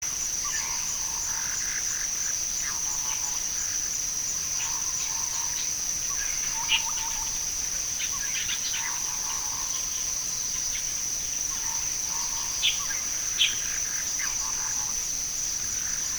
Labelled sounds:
Taiwan Scimitar Babbler (Pomatorhinus musicus)
- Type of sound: song
- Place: Taiwan Alibang, Yangmingshan National Park, New Taipei City, Taiwan
- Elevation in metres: 280
- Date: 2011-10-10 08:19